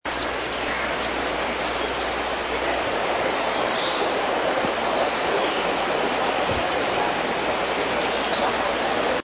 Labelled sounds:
Opal-rumped Tanager (Tangara velia)
- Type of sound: song
- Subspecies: cyanomelas
- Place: Reserva Biológica de Saltinho, Tamandaré, Pernambuco, Brazil
- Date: 2007-01-17
- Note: Flock of six individuals